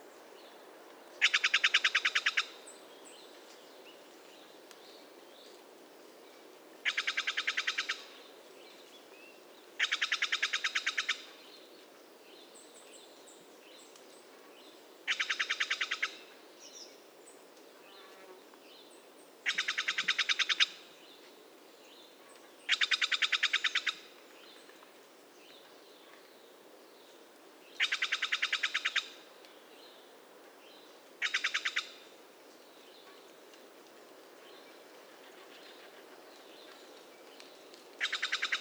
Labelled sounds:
Steller's Jay (Cyanocitta stelleri)
- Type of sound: call